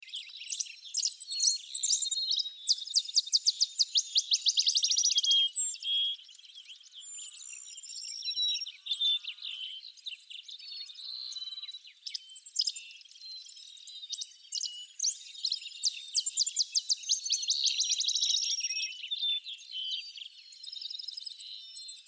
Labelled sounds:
Botteri's Sparrow (Peucaea botterii)
- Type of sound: dawn song
- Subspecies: arizonae
- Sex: male
- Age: adult
- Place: Las Cienegas National Conservation Area (Empire Gulch), Pima County, Arizona, United States
- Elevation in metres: 1400
- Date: 2019-08-16 05:23
- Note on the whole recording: under large moon; interval altered at 2:30 and 4:12; song at dawn, including much introductory chatter (e.g., song after 4:51), with high seeps from other birds (e.g., after 5:14); occasional songs with added terminal notes, e.g., after 6:45; grasslands adjoining the riparian; generally better after about 5:00